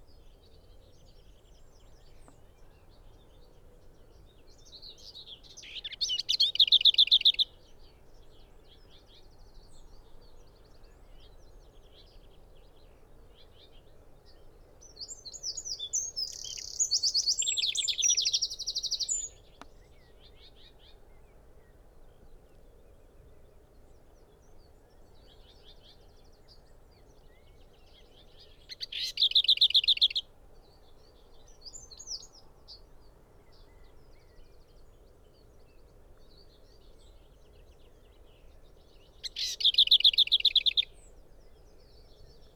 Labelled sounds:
Lesser Whitethroat (Curruca curruca)